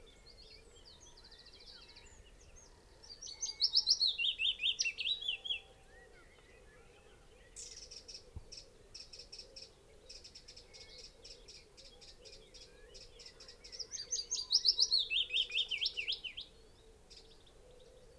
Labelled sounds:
Willow Warbler (Phylloscopus trochilus)
- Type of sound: song